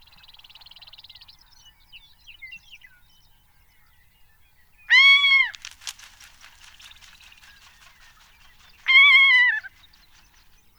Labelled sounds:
Ferruginous Hawk (Buteo regalis)
- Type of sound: call